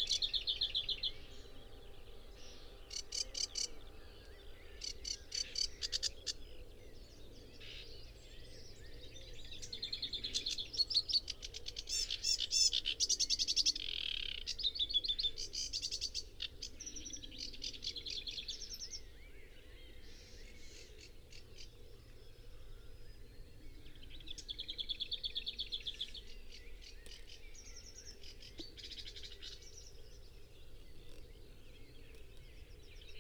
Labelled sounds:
Sedge Warbler (Acrocephalus schoenobaenus)
- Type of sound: song